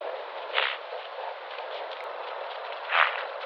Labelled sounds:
Greater Rhea (Rhea americana)
- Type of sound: call
- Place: east of Ratzeburger See, Germany
- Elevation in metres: 20
- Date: 2013-02-16 14:29
- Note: snorting sound given during aggressin between birds. There is now a feral population of this species in northern Germany, counting about 120 adult birds. At the time of recording, 25 birds were feeding on a rapeseed field